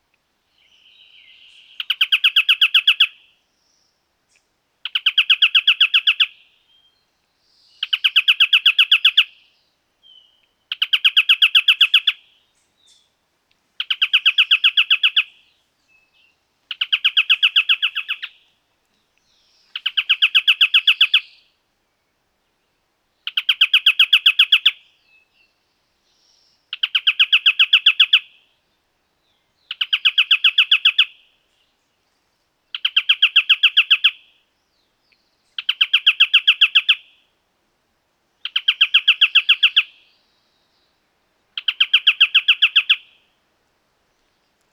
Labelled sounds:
Ochre-flanked Tapaculo (Eugralla paradoxa)
- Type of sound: song